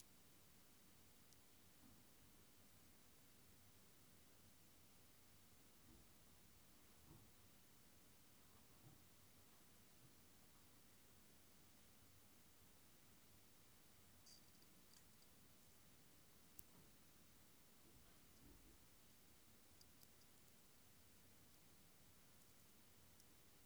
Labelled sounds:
Chorthippus apricarius
- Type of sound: calling song